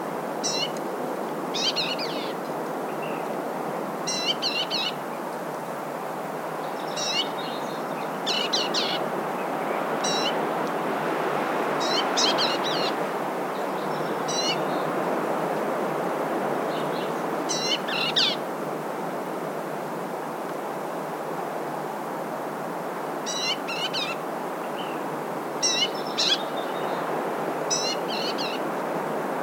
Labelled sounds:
Blue-grey Gnatcatcher (Polioptila caerulea)